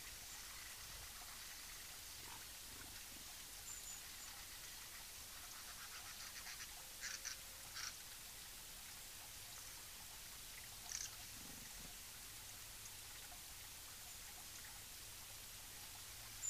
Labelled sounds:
Mistle Thrush (Turdus viscivorus)